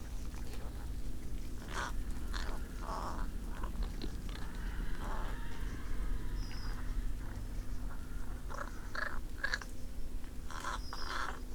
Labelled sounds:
Rook (Corvus frugilegus)
- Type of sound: call